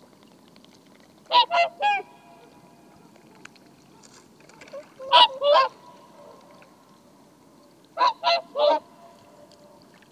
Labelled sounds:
Whooper Swan (Cygnus cygnus)
- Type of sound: alarm call